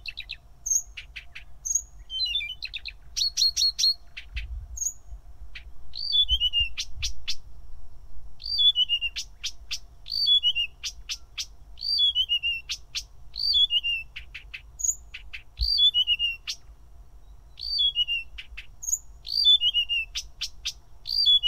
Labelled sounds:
Blyth's Reed Warbler (Acrocephalus dumetorum)